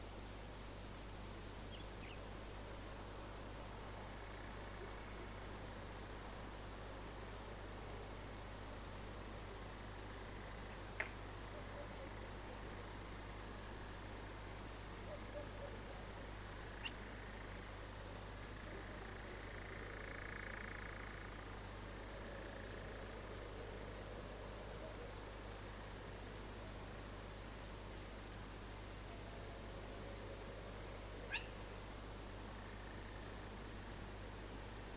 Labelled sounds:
Spotted Crake (Porzana porzana)
- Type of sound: nocturnal flight call
- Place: Põlde (near Kaasiku), Saue Parish, Harju maakond, Estonia
- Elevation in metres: 40
- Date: 2022-05-14 02:00